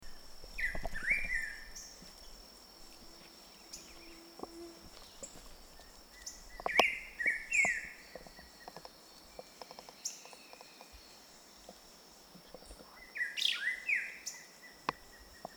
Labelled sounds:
Black-throated Grosbeak (Saltator fuliginosus)
- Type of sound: song
- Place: Monte Alegre, Telêmaco Borba, Paraná, Brazil
- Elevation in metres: 850
- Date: 2013-02-25 06:30
- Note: FNJV 29973 - Casa da Floresta